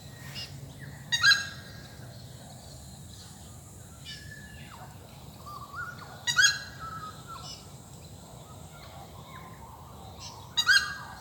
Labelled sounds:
Noisy Friarbird (Philemon corniculatus)
- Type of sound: call
- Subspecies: corniculatus
- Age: adult
- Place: Aspley, Brisbane City, Queensland, Australia
- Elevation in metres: 30
- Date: 2020-11-28 06:07
- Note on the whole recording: single bird calling, then three birds making a different call at end while taking off from tree